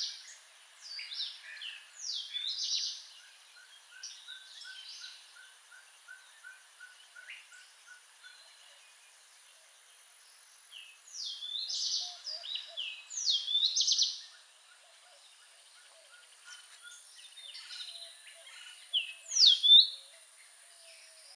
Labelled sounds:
Happy Wren (Pheugopedius felix)
- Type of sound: song